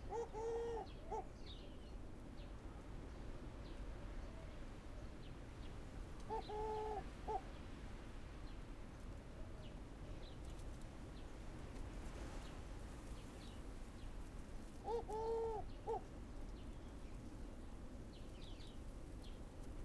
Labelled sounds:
Eurasian Collared Dove (Streptopelia decaocto)